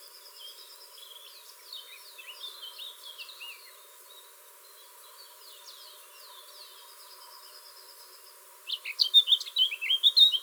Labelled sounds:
Eurasian Blackcap (Sylvia atricapilla)
- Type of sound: song